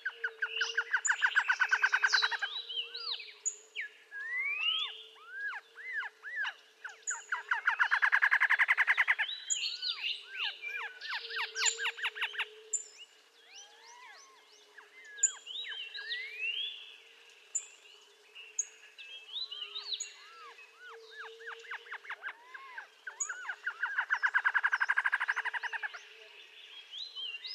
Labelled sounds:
Pacific-slope Flycatcher (Empidonax difficilis)
- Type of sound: call